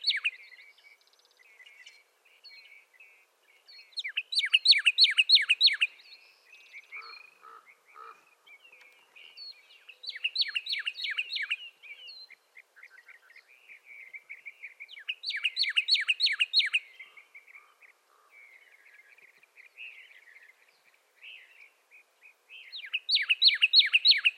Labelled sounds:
Pyrrhuloxia (Cardinalis sinuatus)
- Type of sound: song